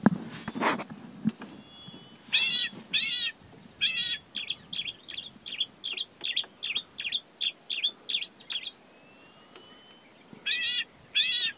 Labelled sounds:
Cape Longclaw (Macronyx capensis)
- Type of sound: call
- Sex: male
- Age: adult
- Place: Welgevonden, DWD gravel road, Bloemfontein, Free State, South Africa
- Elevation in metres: 1500
- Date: 2022-05-15 09:30
- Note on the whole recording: Recorded with Sony PCM10 recorder